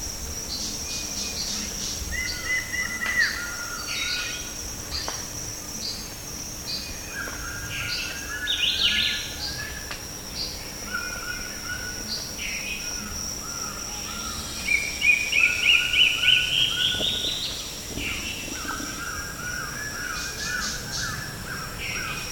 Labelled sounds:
Lawrence's Thrush (Turdus lawrencii)
- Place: PNN Chiribiquete, cunaré- Amú, Colombia
- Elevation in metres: 350
- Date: 2001-01-02